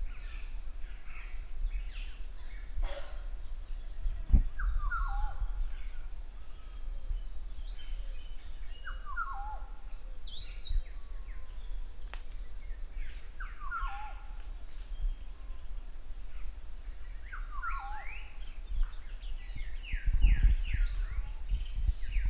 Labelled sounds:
Rote Leaf Warbler (Phylloscopus rotiensis)
- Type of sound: song